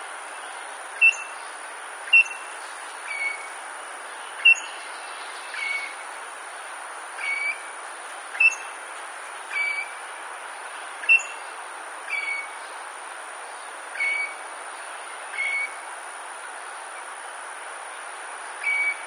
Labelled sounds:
Loggerhead Shrike (Lanius ludovicianus)